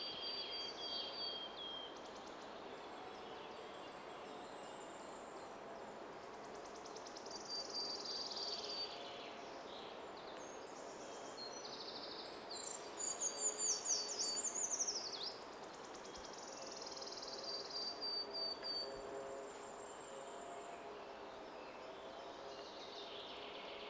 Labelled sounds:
Eurasian Treecreeper (Certhia familiaris)
- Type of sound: song